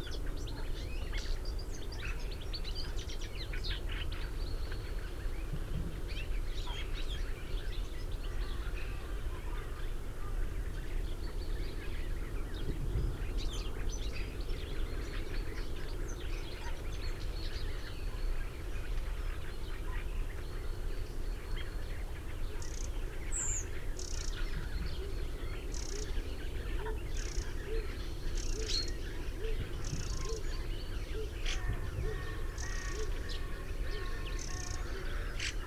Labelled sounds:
European Goldfinch (Carduelis carduelis)
- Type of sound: song